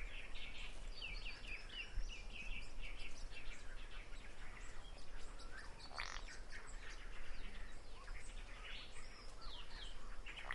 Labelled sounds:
Croaking Ground Dove (Columbina cruziana)
- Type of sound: song